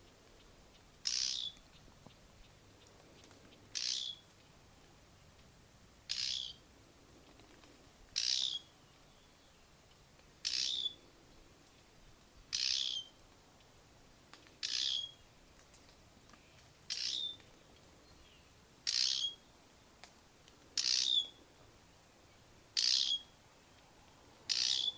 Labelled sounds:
Blyth's Reed Warbler (Acrocephalus dumetorum)
- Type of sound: alarm call